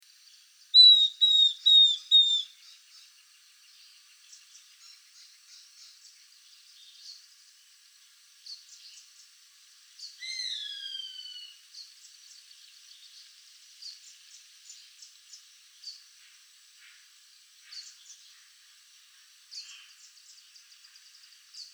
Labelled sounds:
Northern Beardless Tyrannulet (Camptostoma imberbe)
- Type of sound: call, song
- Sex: male, uncertain
- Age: adult, uncertain
- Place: San Bernardino National Wildlife Refuge, Cochise County, Arizona, United States
- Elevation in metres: 1100
- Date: 2020-07-15 09:22
- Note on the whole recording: several widely-spaced short day songs from the cottonwood canopy about 12 m up, then (after 2:02) suddenly two birds appeared facing each other, about a meter apart, on a dead, leafless little branch about 10 m up on the side of a cottonwood, one bird holding its wings out and spreading its tail much of the time, the other with bright orange mandible open, with many interaction calls during this, then both took off and disappeared--no idea about context; some construction noise from the wall